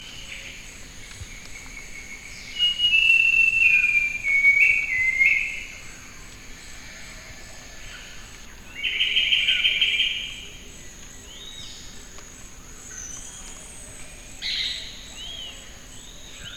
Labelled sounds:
Lawrence's Thrush (Turdus lawrencii)
- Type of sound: song
- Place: Gareno Lodge, Napo, Ecuador
- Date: 2006-02-18 08:30
- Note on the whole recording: ID certainty 100%. (Archiv. tape 193 side A track 32 seq. A)